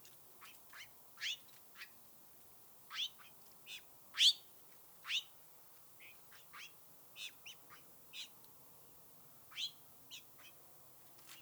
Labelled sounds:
Mexican Jay (Aphelocoma wollweberi)
- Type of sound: call